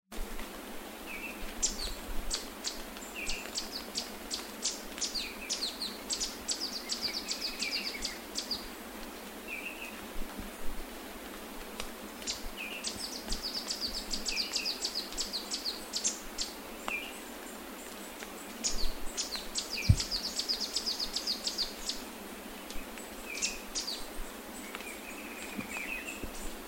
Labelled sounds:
Streak-capped Antwren (Terenura maculata)
- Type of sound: song
- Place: Juquitiba, São Paulo, Brazil
- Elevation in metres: 700
- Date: 2011-04-06 06:30